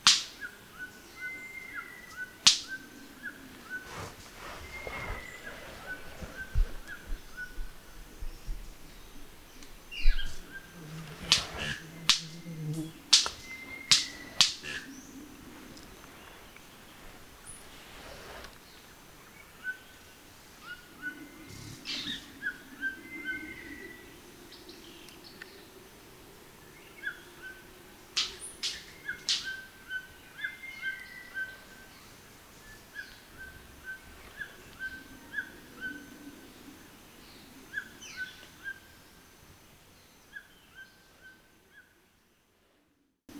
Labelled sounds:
White-bearded Manakin (Manacus manacus)
- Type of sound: call